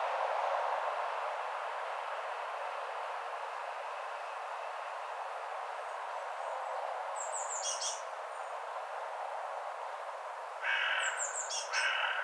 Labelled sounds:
Eurasian Blue Tit (Cyanistes caeruleus)
- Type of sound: call